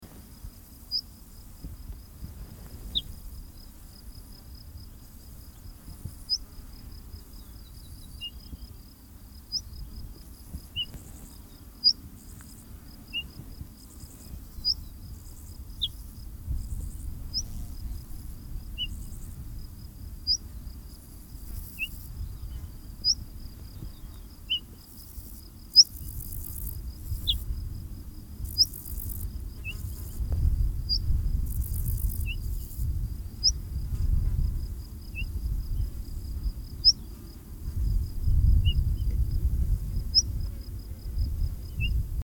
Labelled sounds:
Ortolan Bunting (Emberiza hortulana)
- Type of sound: song
- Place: Sierra de Béjar (near Candelario), Salamanca, Castilla y León, Spain
- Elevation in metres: 1900
- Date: 2022-06-12 12:30